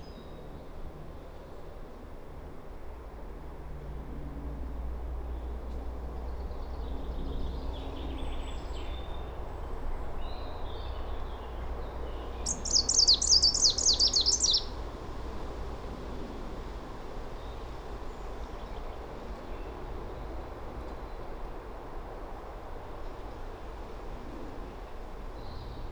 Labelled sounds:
Greenish Warbler (Phylloscopus trochiloides)
- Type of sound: song